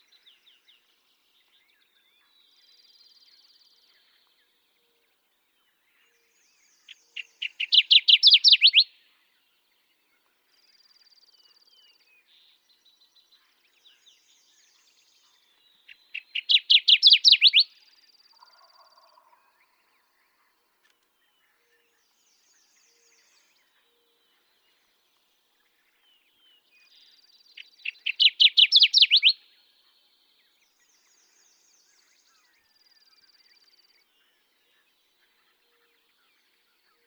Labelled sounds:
Kirtland's Warbler (Setophaga kirtlandii)
- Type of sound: song